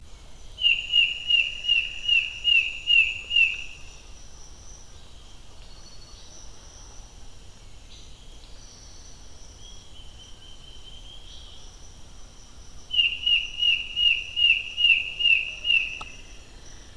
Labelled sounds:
Black-headed Antbird (Percnostola rufifrons)
- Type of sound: song
- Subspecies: rufifrons
- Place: Iracema falls, Presidente Figueiredo, Amazonas, Brazil
- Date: 2006-07-17 07:15
- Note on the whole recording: ID certainty 100%. (Archiv. tape 391 side A track 20 seq. A)